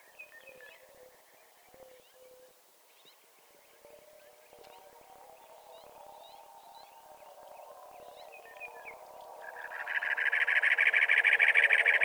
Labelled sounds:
Cactus Wren (Campylorhynchus brunneicapillus)